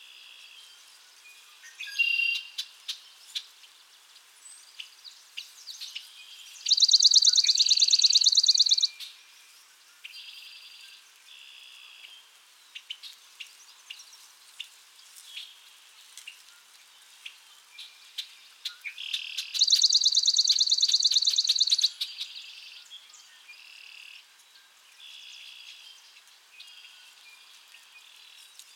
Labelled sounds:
Swamp Sparrow (Melospiza georgiana)
- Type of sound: song